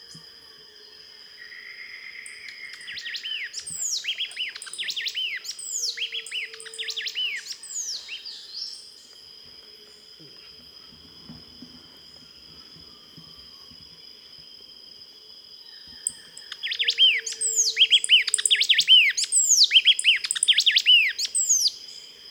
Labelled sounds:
Grey-headed Tanager (Eucometis penicillata)
- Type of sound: song
- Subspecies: albicollis
- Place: Bodoquena, Mato Grosso do Sul, Brazil
- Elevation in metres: 240
- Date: 2023-11-20 08:00